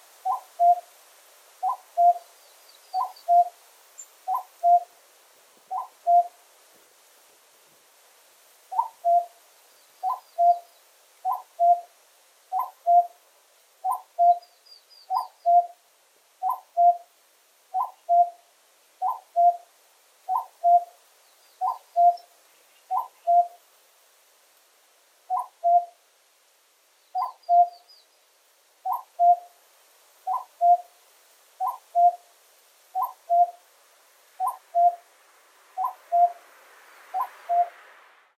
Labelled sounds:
Common Cuckoo (Cuculus canorus)
- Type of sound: song